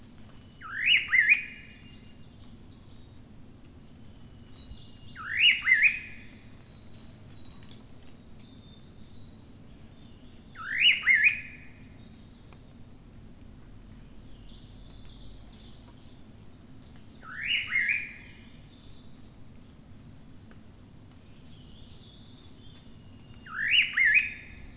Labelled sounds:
Silver-eared Laughingthrush (Trochalopteron melanostigma)
- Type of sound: song
- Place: Ang Ka Summit Trail, Doi Inthanon National Park, Thailand
- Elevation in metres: 2600
- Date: 2023-06-18 08:00